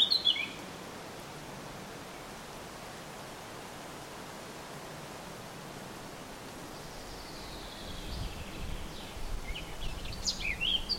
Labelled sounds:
Eurasian Blackcap (Sylvia atricapilla)